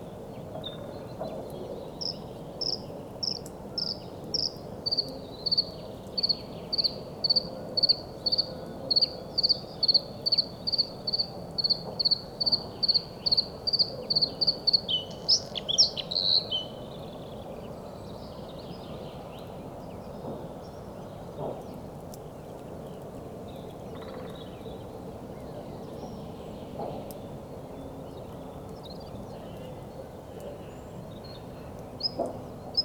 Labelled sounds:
Bluethroat (Luscinia svecica)
- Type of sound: song